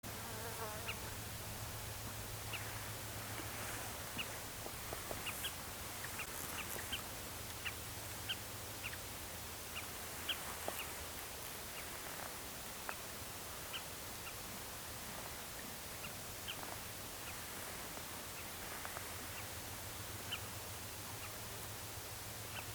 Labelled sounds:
Collared Pratincole (Glareola pratincola)
- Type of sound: flight call
- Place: Shieli District, Kyzylorda Province, Kazakhstan
- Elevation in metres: 140
- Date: 2014-05-02 07:00